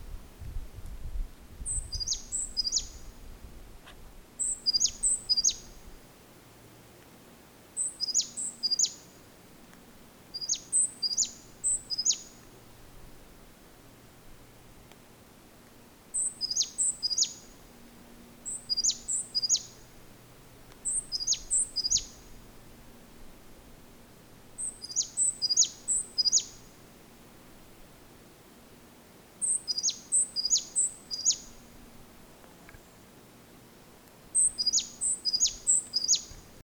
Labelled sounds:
African Blue Tit (Cyanistes teneriffae)
- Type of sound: song